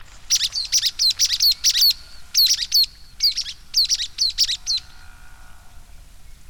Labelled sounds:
Brown-backed Chat-Tyrant (Ochthoeca fumicolor)
- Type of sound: call
- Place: Papallacta pass, Pichincha, Ecuador
- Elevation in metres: 3000
- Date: 2006-02-12 09:30
- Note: ID certainty 100%. (Archiv. tape 191 side A track 15 seq. B)